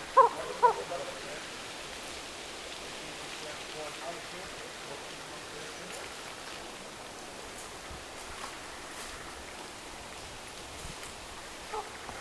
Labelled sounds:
Torotoroka Scops Owl (Otus madagascariensis)
- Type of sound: song